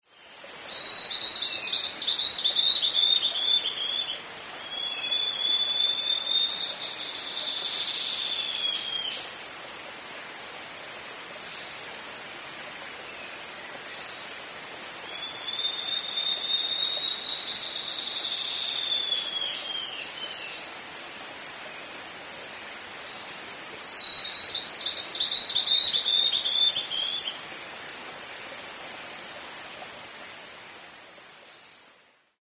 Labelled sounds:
Spotted Antbird (Hylophylax naevioides)
- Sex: male
- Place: Buenaventura, Valle del Cauca, Colombia
- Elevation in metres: 100
- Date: 2021-09-18 11:30